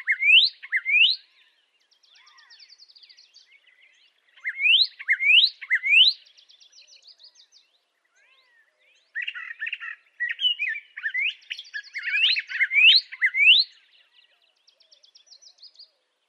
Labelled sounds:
Curve-billed Thrasher (Toxostoma curvirostre)